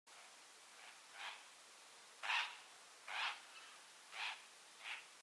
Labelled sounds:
Eurasian Hoopoe (Upupa epops)
- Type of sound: flight call
- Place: la lantejuela, sevilla, andalucía, Spain
- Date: 2016-03-17
- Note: Algunas abubillas que habitan en un cortijo donde cría una colonia de cernícalos primilla. Estas edificaciones semiderrumbadas están rodeadas de un mosaico de olivar, barbecho y cultivos de cereal